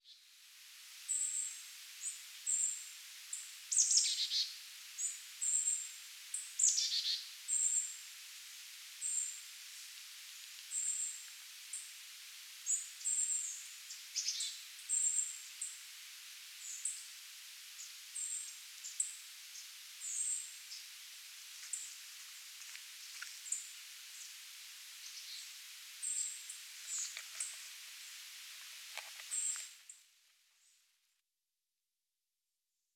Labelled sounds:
Dark-sided Flycatcher (Muscicapa sibirica)
- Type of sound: call
- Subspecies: sibirica
- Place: 伊克萨玛(Yikesama), China
- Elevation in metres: 600
- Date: 2023-07-23 06:31
- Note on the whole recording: calling birds in larch trees, not well seen but probably juvinals?